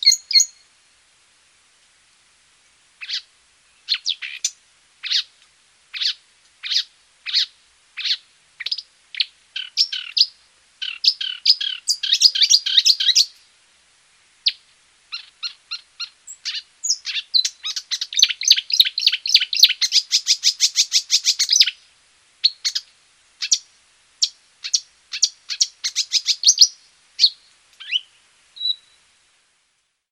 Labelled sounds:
Marsh Warbler (Acrocephalus palustris)
- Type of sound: song